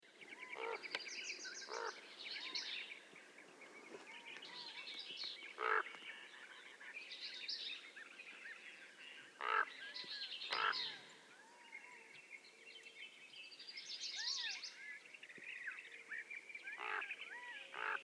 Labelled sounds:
Northern Raven (Corvus corax)
- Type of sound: call
- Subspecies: sinuatus
- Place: Carlisle Canyon, Grant County, New Mexico, United States
- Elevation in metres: 1400
- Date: 2019-06-01 05:19